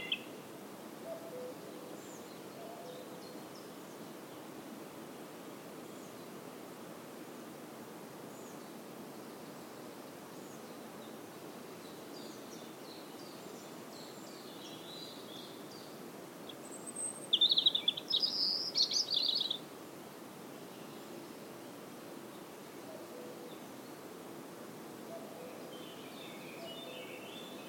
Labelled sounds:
European Robin (Erithacus rubecula)
- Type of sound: song